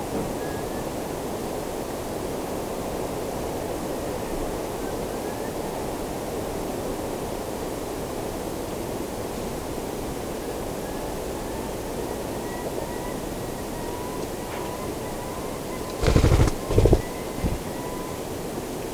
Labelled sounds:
Gyrfalcon (Falco rusticolus)
- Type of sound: song